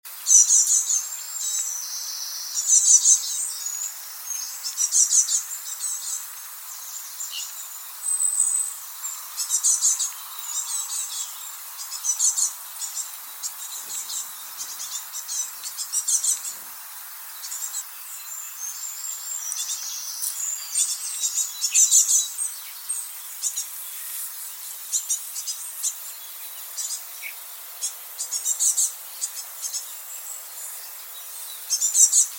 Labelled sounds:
Great Tit (Parus major)
- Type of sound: begging call
- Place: Caniçal de Lanhelas, Caminha, Viana do Castelo, Portugal
- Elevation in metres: 10
- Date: 2022-06-17 10:47